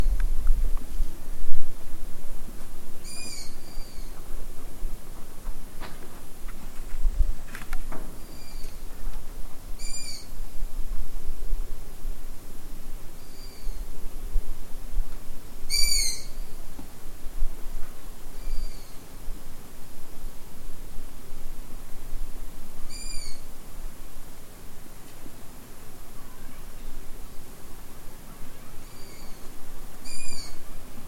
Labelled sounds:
Long-eared Owl (Asio otus)
- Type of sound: call
- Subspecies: canariensis
- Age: juvenile
- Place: Las Cañas (Icod de los Vinos), Tenerife, Canary Islands, Spain
- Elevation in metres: 20
- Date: 2022-07-04 23:30
- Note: There were three juveniles (fledglings) calling from different, nearby sites